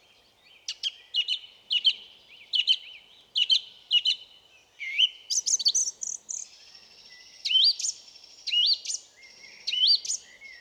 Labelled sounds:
Song Thrush (Turdus philomelos)
- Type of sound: song